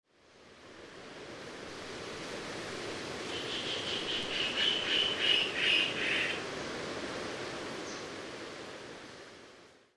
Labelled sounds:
Collared Kingfisher (Todiramphus chloris)
- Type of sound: call
- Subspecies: vitiensis
- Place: Caqalai Island, Fiji
- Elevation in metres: 1
- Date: 2012-06-12 09:35
- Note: Distant bird. Most common call from this species heard throughout Fiji.Recording equipment: Telinga Pro 7 stereo dat mic, sound devices 702